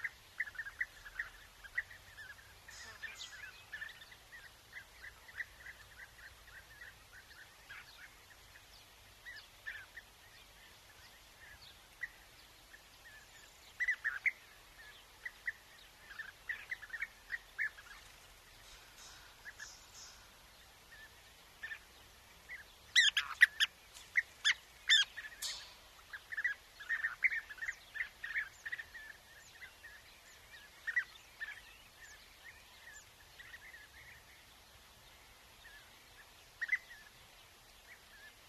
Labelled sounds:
European Bee-eater (Merops apiaster)